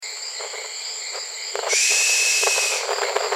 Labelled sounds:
White-throated Woodpecker (Piculus leucolaemus)
- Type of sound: song
- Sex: male
- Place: Pacajá, Pacajá, Pará, Brazil
- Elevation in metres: 110
- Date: 2015-01-28 08:00